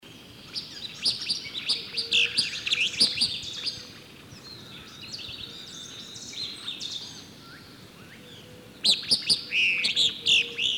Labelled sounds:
Pacific Elaenia (Myiopagis subplacens)
- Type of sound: call, song
- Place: Loja: Tambo Negro 10 km E Macará, Ecuador
- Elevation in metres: 650
- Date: 1991-02-04 08:15